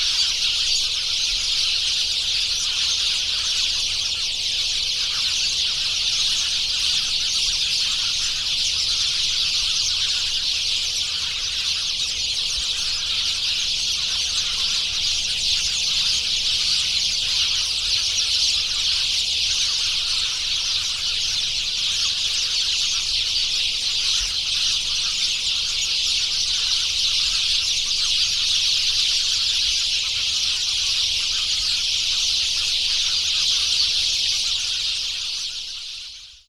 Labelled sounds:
Spanish Sparrow (Passer hispaniolensis)
- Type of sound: call